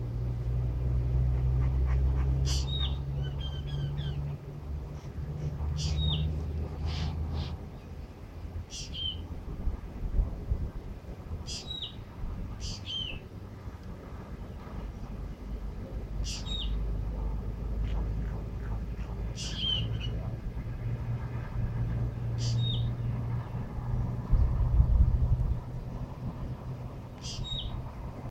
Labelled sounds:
Black Drongo (Dicrurus macrocercus)
- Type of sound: call